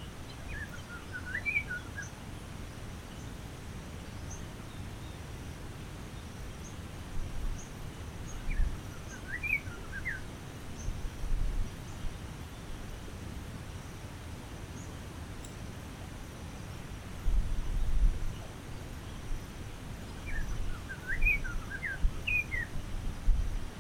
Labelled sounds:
African Hill Babbler (Sylvia abyssinica)
- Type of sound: song